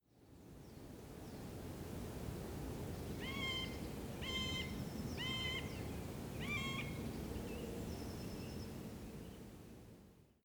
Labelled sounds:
Middle Spotted Woodpecker (Dendrocoptes medius)
- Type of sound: song
- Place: Naturpark Stromberg-Heuchelberg, Baden-Württemberg, Germany
- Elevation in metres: 320
- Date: 2017-03-03 15:50